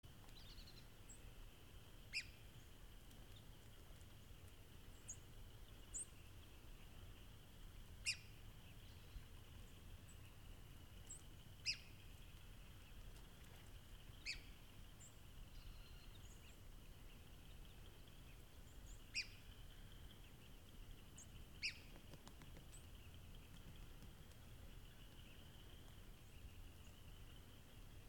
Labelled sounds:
Red-cockaded Woodpecker (Leuconotopicus borealis)
- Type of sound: call
- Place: western Apalachicola National Forest, Florida, United States
- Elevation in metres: 20
- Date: 2013-12-20 08:00
- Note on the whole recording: Birds feeding in long leaf pine forest